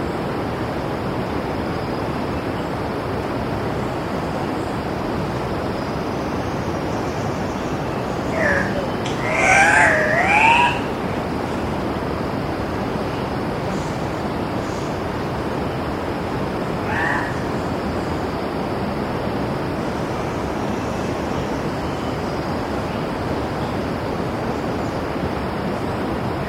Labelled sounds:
Andean Cock-of-the-rock (Rupicola peruvianus)
- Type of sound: calling at lek